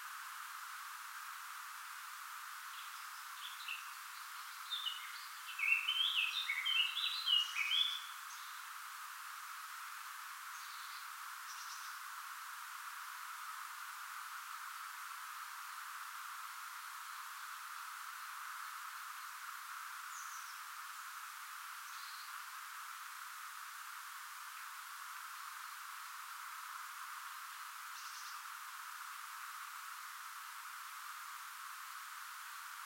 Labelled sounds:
Eurasian Blackcap (Sylvia atricapilla)
- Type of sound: song